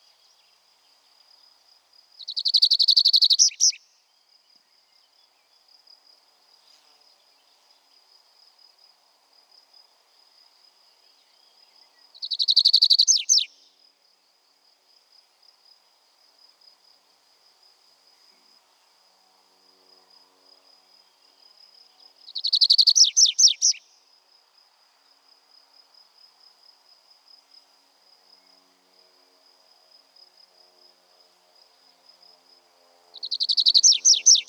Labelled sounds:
Tree Pipit (Anthus trivialis)
- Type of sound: song